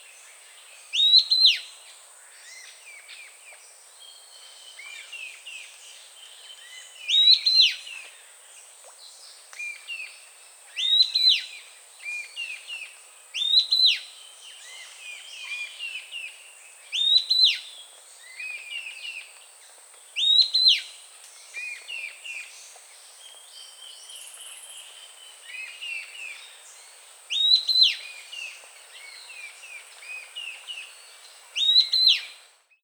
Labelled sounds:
Dot-backed Antbird (Hylophylax punctulatus)
- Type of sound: song
- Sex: male
- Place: Mariscal Ramón Castilla Province, Loreto, Peru
- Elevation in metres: 80
- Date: 2018-10-04 08:00